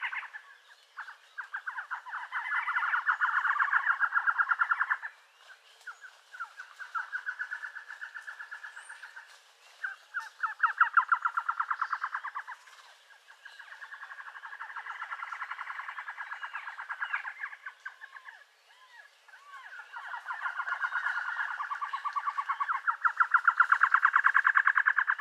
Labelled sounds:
Citreoline Trogon (Trogon citreolus)